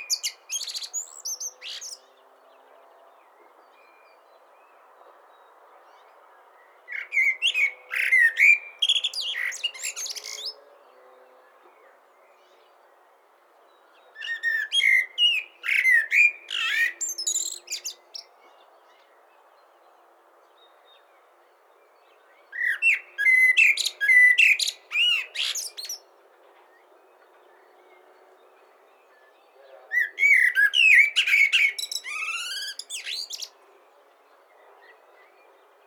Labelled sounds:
Common Blackbird (Turdus merula)
- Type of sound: song